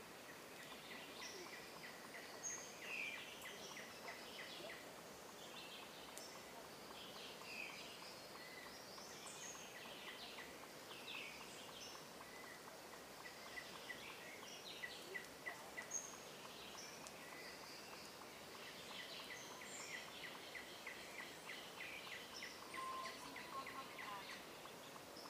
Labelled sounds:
Southern White-fringed Antwren (Formicivora grisea)
- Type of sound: subsong
- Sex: male
- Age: adult
- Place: Maceió, Maceió, Alagoas, Brazil
- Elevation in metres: 40
- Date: 2022-01-06 10:40